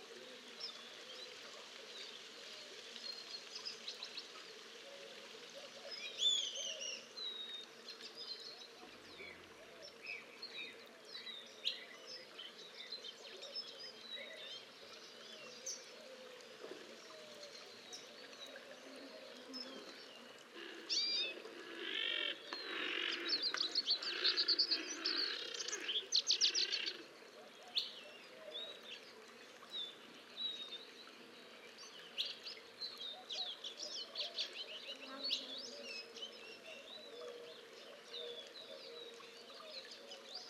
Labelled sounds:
Band-tailed Pigeon (Patagioenas fasciata)